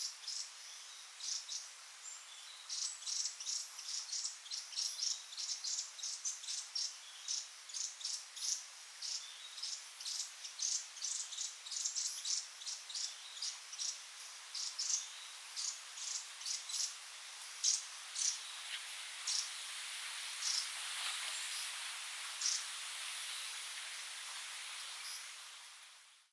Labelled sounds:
Yellow-bellied Warbler (Abroscopus superciliaris)
- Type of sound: call